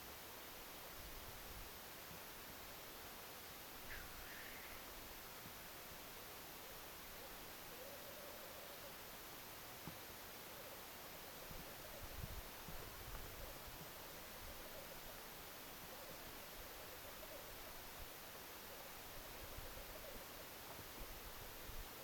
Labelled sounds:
Black Grouse (Lyrurus tetrix)